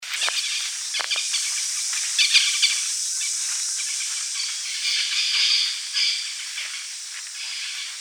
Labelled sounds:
Ochre-marked Parakeet (Pyrrhura cruentata)
- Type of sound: call
- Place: RPPN Estação Veracel, Porto Seguro, Bahia, Brazil
- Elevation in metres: 90
- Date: 2013-01-29 08:00
- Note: Natural flight calls from a flock of 10 or so as they flew over short-stature white sand forest